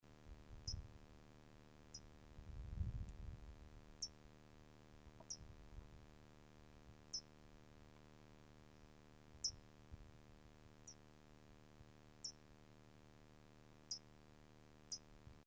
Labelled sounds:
Thick-billed Fox Sparrow (Passerella megarhyncha)
- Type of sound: call
- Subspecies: brevicauda
- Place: Vacaville, Solano County, California, United States
- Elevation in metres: 750
- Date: 2015-11-07 10:00